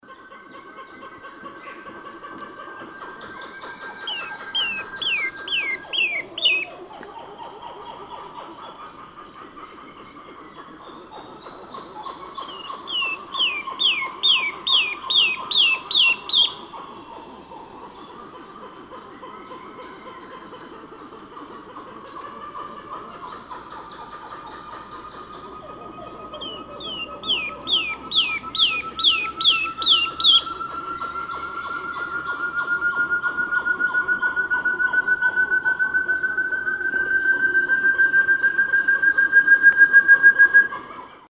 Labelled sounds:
Rufous Gnateater (Conopophaga lineata)
- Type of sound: Song
- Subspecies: vulgaris
- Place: Brazil Vargem Alta, Brazil
- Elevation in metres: 780
- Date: 2004-03-11 06:35